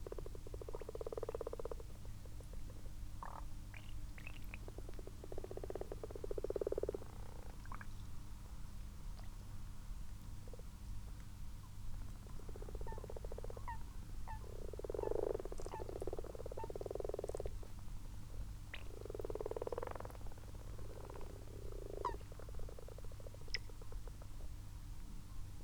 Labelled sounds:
Common Frog (Rana temporaria)
- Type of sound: advertisement call